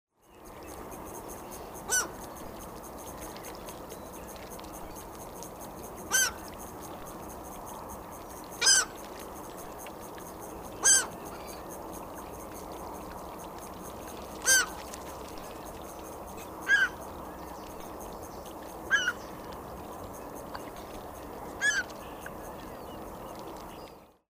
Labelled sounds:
Short-billed Gull (Larus brachyrhynchus)
- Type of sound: call, flight call
- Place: Ferndale Bottoms, Ferndale, Humboldt County, California, United States
- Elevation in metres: 10
- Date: 2017-01-27 16:46
- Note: adult standing in a mix-species gull flock, last three calls in flight